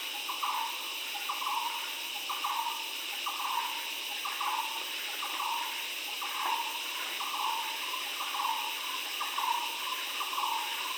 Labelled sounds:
Black-browed Barbet (Psilopogon oorti)
- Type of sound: song